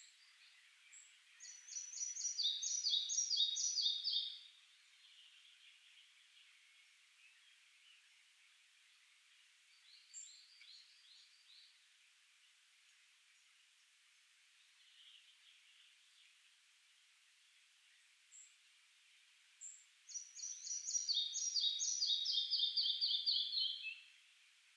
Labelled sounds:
Red-breasted Flycatcher (Ficedula parva)
- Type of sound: song